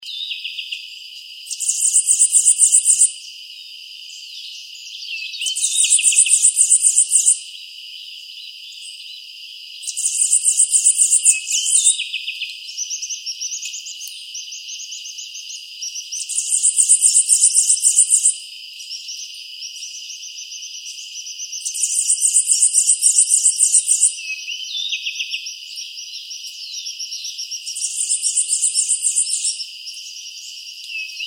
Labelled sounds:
Bananaquit (Coereba flaveola)
- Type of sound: song
- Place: Ibague (Clarita Botero), Colombia
- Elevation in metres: 1600
- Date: 2008-11-14 09:10